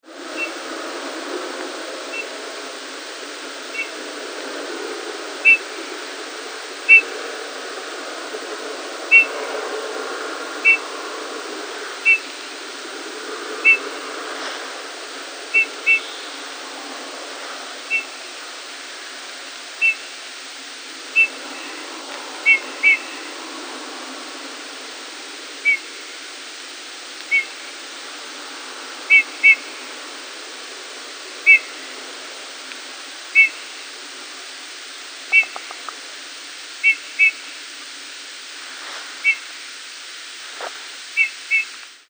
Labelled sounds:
Eurasian Bullfinch (Pyrrhula pyrrhula)
- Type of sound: call
- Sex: male
- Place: Skogfoss, Pasvik, Sør-Varanger, Finnmark, Norway
- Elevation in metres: 40
- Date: 2016-04-06 08:36
- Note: Very big, like ssp Pyrrhula